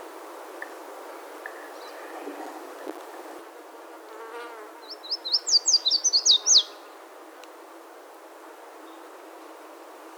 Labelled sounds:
Red-faced Warbler (Cardellina rubrifrons)
- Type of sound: song